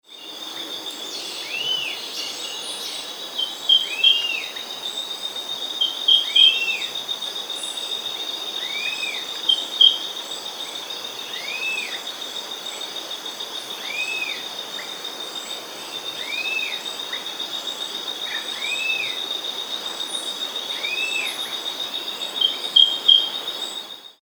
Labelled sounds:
Chestnut-capped Puffbird (Bucco macrodactylus)
- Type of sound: song
- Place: Pantiacolla Lodge, Madre de Dios, Peru
- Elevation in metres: 420
- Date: 2019-09-28 05:23